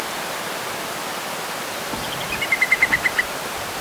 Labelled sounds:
Eurasian Whimbrel (Numenius phaeopus)
- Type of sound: flight call
- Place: Cabanas de Tavira (near Cabanas), Tavira, Faro, Portugal
- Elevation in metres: 0
- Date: 2019-05-04 11:42